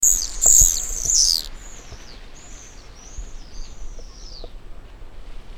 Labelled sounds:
Malagasy Black Swift (Apus balstoni)
- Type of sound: call
- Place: Antsiranana Urban, Antsiranana Province, Madagascar
- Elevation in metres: 2
- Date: 2020-08-22 07:00